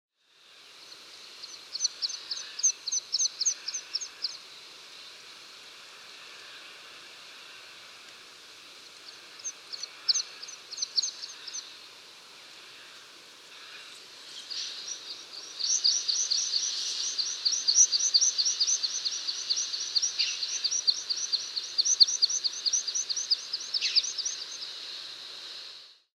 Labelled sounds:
Water Pipit (Anthus spinoletta)
- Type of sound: song
- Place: Le Monêtier-les-Bains, Hautes-Alpes, Provence-Alpes-Côte d'Azur, France
- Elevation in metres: 2100
- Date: 2011-05-19